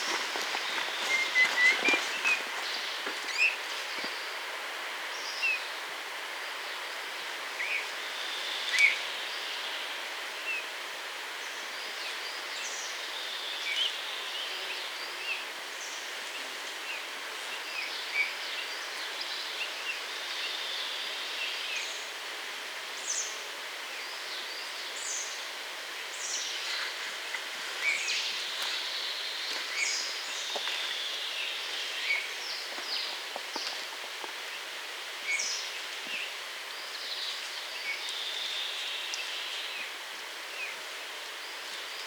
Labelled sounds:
Eurasian Bullfinch (Pyrrhula pyrrhula)
- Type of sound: call, odd calls, subsong
- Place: Prémanon, Jura, Bourgogne Franche-Comté, France
- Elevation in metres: 1200
- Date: 2018-06-27 06:30